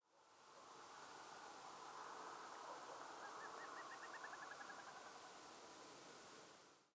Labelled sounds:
Common Cuckoo (Cuculus canorus)
- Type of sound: nocturnal flight call
- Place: Sukaity, Karmana tumani, Navoiy viloyati, Uzbekistan
- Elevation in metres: 320
- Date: 2021-04-07 20:59